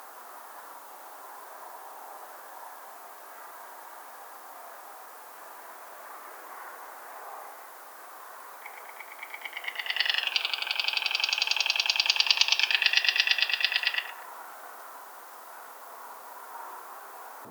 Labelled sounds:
White Stork (Ciconia ciconia)
- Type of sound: bill clapping, nocturnal flight call
- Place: Ida Gerhard, Netherlands
- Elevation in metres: 10
- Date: 2020-09-08 01:27
- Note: Probably a first for nocturnal migration...?